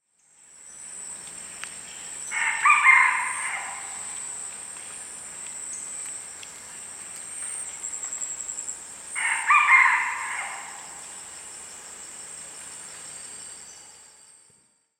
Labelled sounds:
Red Junglefowl (Gallus gallus)
- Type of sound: call
- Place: Huai Kha Khaeng Wildlife Sanctuary, Amphoe Mae Poen, Chang Wat Nakhon Sawan, Thailand
- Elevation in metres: 220
- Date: 2014-12-08 17:00